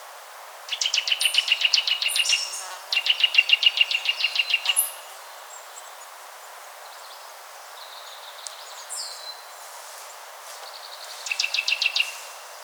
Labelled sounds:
Eurasian Nuthatch (Sitta europaea)
- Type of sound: call
- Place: Baikal Ringing Station, Tankhoy, Irkutsk, Russian Federation
- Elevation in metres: 440
- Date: 2018-05-30 15:03